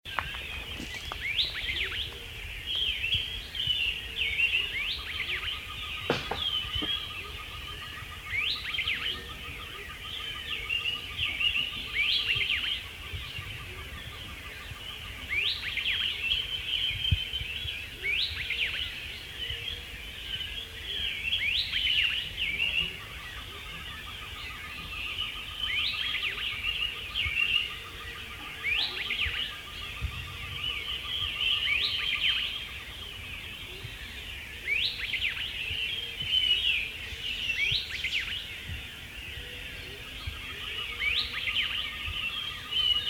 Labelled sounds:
Streaked Flycatcher (Myiodynastes maculatus)
- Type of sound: dawn song
- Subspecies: chapmani
- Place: Loja: 'Reserva Jorupe' ca. 4 km E Macará, Ecuador
- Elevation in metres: 650
- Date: 2013-03-23 06:07